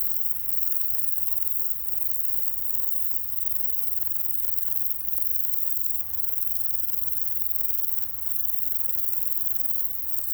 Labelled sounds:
Bicolorana bicolor
- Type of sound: calling song